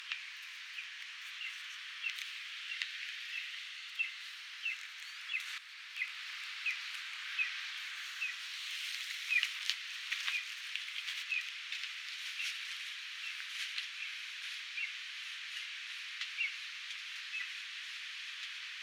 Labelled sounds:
Golden Eagle (Aquila chrysaetos)
- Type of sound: begging call
- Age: juvenile
- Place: Watson Lake, Larimer Co., Colorado, United States
- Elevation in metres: 1600
- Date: 2017-07-07 14:50
- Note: Distant fully grown bird perched on cliff ledge. Recording amplified and filtered